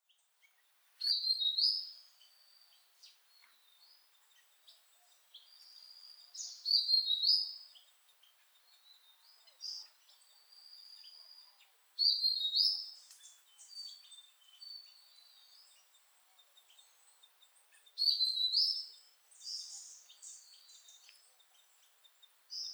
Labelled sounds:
Grey-headed Canary-flycatcher (Culicicapa ceylonensis)
- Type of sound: song
- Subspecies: calochrysea
- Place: Phou Phanang (Tun Wealth), Vientiane Prefecture, Laos
- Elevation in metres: 180
- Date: 2020-10-25 07:15